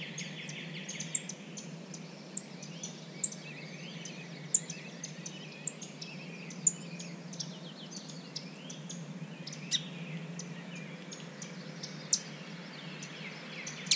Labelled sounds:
Song Sparrow (Melospiza melodia)